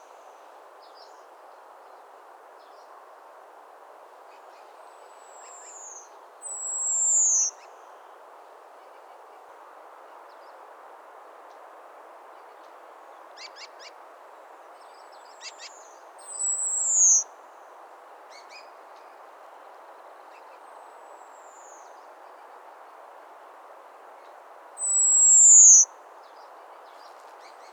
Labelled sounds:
Hume's Leaf Warbler (Phylloscopus humei)
- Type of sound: song